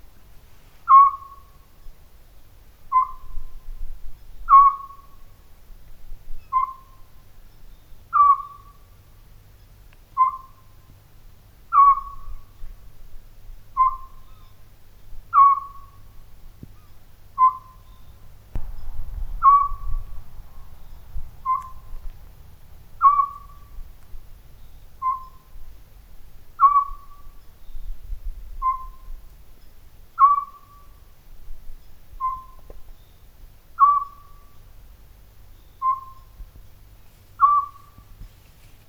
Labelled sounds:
Cyprus Scops Owl (Otus cyprius)
- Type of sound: call, song
- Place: Helipad (near Troodos), Limassol, Cyprus
- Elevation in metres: 1700
- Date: 2022-06-28 21:40